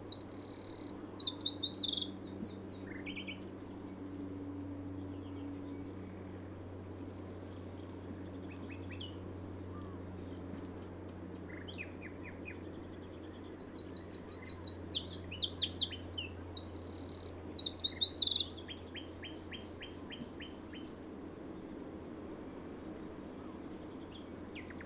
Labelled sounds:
Eurasian Wren (Troglodytes troglodytes)
- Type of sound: song